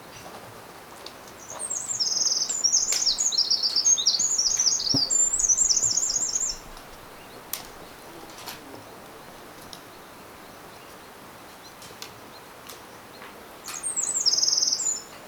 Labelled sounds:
Eurasian Wren (Troglodytes troglodytes)
- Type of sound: song
- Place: Mount Sylvia, Taiwan
- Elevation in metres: 3400
- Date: 2020-06-23 06:00